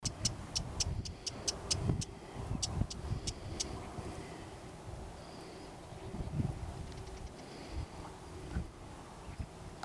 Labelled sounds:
Cyprus Warbler (Curruca melanothorax)
- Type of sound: call
- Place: Peyia, Paphos, Cyprus
- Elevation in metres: 110
- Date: 2015-12-16 11:00